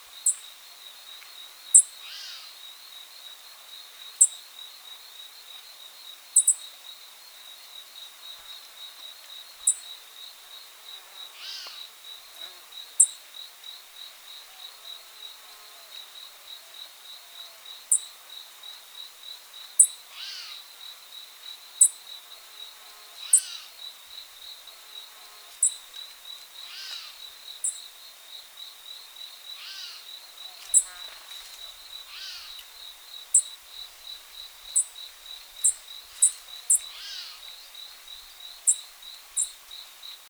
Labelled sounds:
Baird's Junco (Junco bairdi)
- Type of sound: call